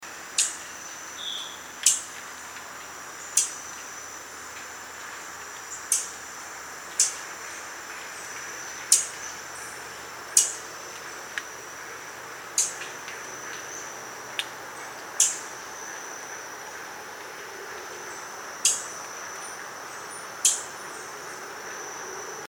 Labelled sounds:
Orange-billed Sparrow (Arremon aurantiirostris)
- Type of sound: call
- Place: Braulio Carillo NP, San José, Costa Rica
- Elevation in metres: 480
- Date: 2019-01-30